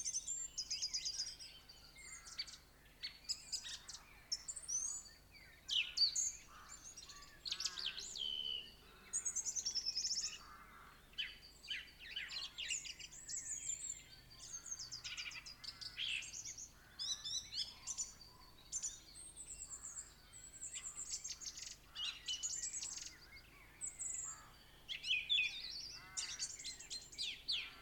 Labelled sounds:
Song Thrush (Turdus philomelos)